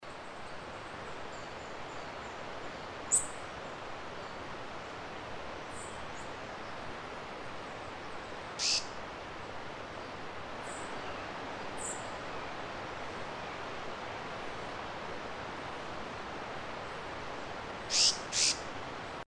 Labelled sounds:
Yellow-legged Thrush (Turdus flavipes)
- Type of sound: call
- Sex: female
- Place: Reserva Ecológica de Guapiaçu, RJ, Brazil
- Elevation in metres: 800
- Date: 2006-09-01 10:00
- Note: two call types, the second is composed of two short trills